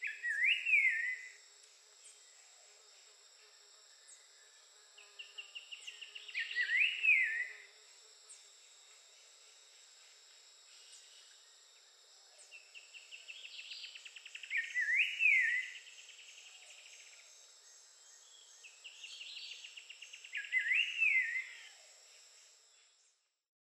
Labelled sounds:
Slate-colored Grosbeak (Saltator grossus)
- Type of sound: song